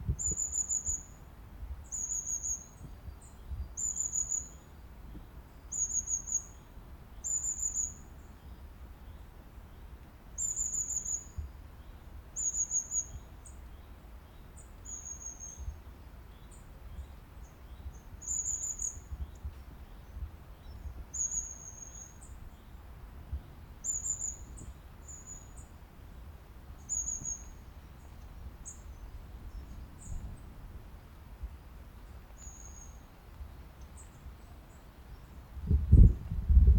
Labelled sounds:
Long-tailed Tit (Aegithalos caudatus)
- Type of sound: call